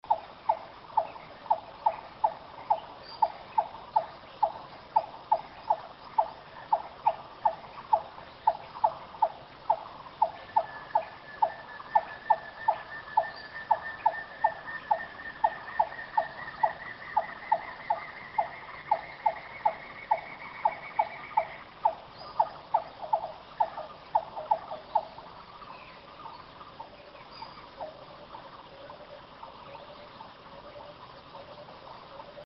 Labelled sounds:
Red-throated Barbet (Psilopogon mystacophanos)
- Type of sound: call
- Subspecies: mystacophanos
- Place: Koto Parik Gadang Diateh, Kabupaten Solok Selatan, Sumatera Barat, Indonesia
- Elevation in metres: 1300
- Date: 2019-07-25 17:30